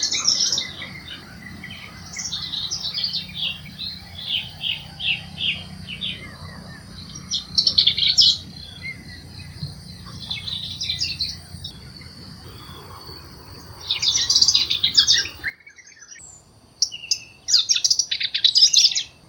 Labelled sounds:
Asian Brown Flycatcher (Muscicapa dauurica)
- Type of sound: call